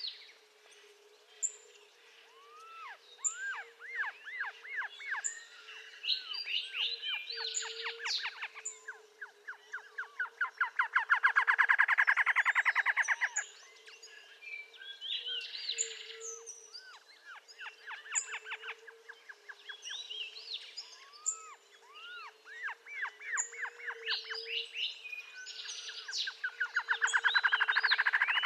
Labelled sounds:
Pacific-slope Flycatcher (Empidonax difficilis)
- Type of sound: call